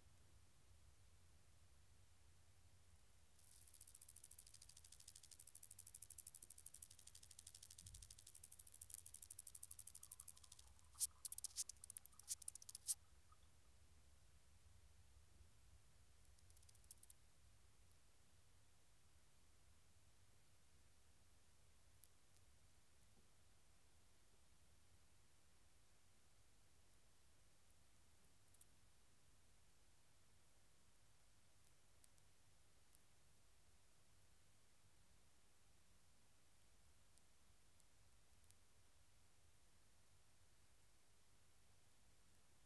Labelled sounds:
Woodland Grasshopper (Omocestus rufipes)
- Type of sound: courtship song